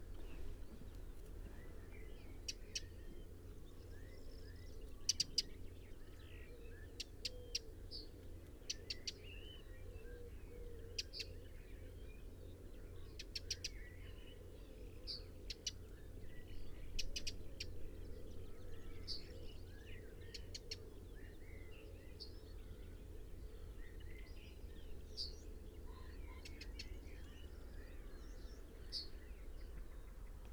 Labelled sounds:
Eurasian Wren (Troglodytes troglodytes)
- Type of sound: call
- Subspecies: troglodytes
- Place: Ryedale District (near West Lutton), North Yorkshire, England, United Kingdom
- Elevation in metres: 90
- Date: 2021-04-04 07:18